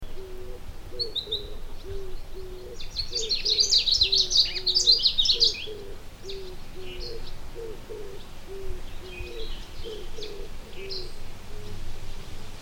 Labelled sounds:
Long-tailed Rosefinch (Carpodacus sibiricus)
- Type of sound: call, song
- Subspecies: ussuriensis
- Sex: male
- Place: Honghe National Nature Reserve, Heilongjiang, China
- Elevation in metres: 50
- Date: 2012-07-02 11:00
- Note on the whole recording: As well as the song, there is a call at the very beginning of this track. Bird singing from lower to mid canopy in dense mixed pine and deciduous plantation forest